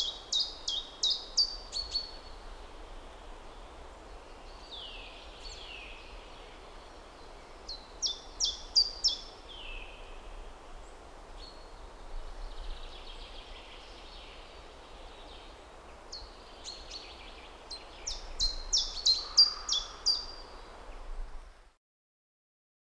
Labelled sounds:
Common Chiffchaff (Phylloscopus collybita)
- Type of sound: song